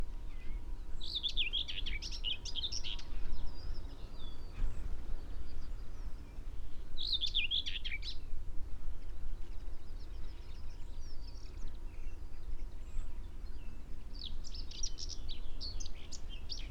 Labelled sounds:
Common Whitethroat (Curruca communis)
- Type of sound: song
- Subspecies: communis
- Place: Ryedale District, (near Helperthorpe), North Yorkshire, England, United Kingdom
- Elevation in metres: 100
- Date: 2020-07-14 08:16